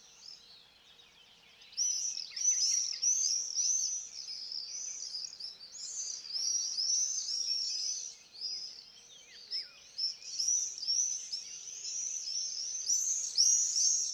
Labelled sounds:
Common Swift (Apus apus)
- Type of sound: flight call